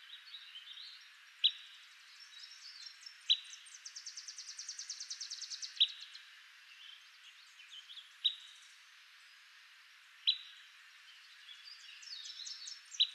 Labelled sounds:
Alder Flycatcher (Empidonax alnorum)
- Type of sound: call